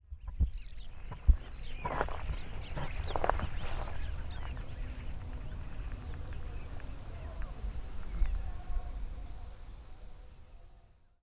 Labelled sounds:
Red-throated Pipit (Anthus cervinus)
- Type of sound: call
- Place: Emek HaMayanot (near Tirat Zvi), Yizrael, North District, Israel
- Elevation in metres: -200
- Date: 2023-01-28 15:00
- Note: One of relatively few freshly cut alfalfa fields in the general area - a little west of the south end of the fishponds at Tirat Tsvi